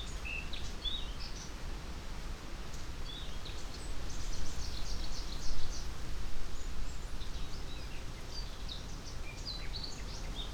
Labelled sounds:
Eurasian Blackcap (Sylvia atricapilla)